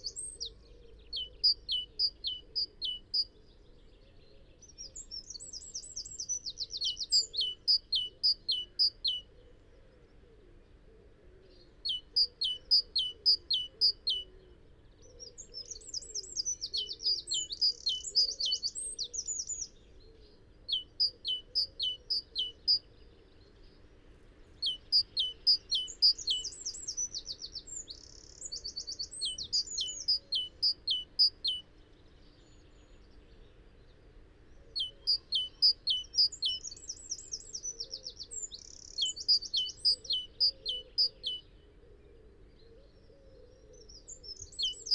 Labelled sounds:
Great Tit (Parus major)
- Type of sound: song